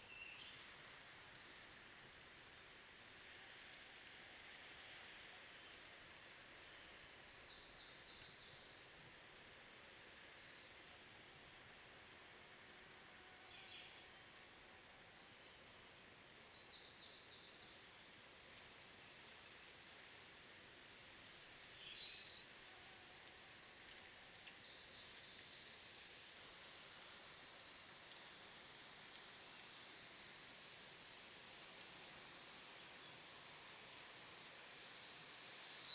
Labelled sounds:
Golden-cheeked Warbler (Setophaga chrysoparia)
- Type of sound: song